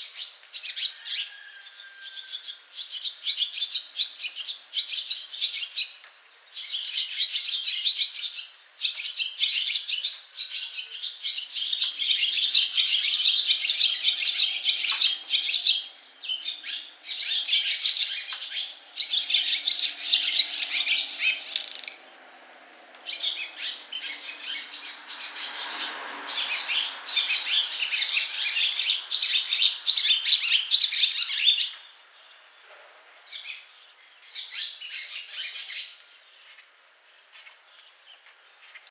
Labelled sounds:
Barn Swallow (Hirundo rustica)
- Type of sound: song